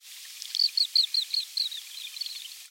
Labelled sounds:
Little Stint (Calidris minuta)
- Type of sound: call
- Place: Arrondissement de Narbonne (near Gruissan), Aude, Occitanie, France
- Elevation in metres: 0
- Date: 2021-08-02 20:00